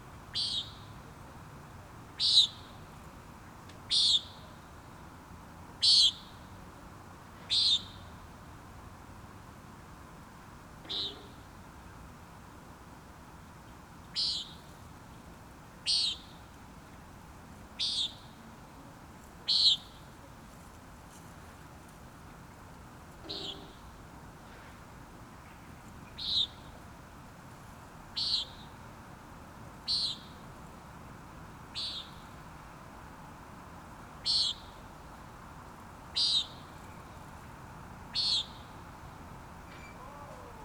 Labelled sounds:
Common Nighthawk (Chordeiles minor)